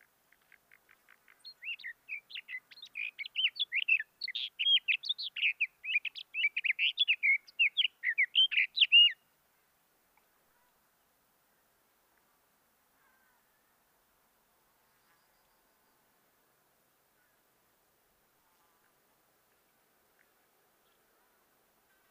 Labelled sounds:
Sage Thrasher (Oreoscoptes montanus)
- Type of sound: song